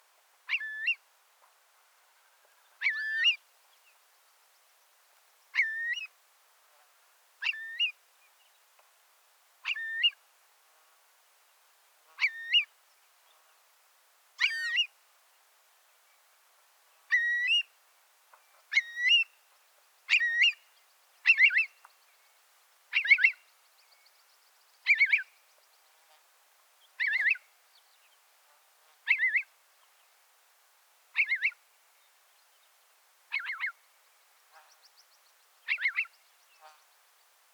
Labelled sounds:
Eurasian Curlew (Numenius arquata)
- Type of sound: alarm call, flight call
- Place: Lawki Swamp, Biebrzanski NP, Gmina Trzcianne (near Stójka), moniecki, podlaskie, Poland
- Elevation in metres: 100
- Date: 2020-06-15 11:35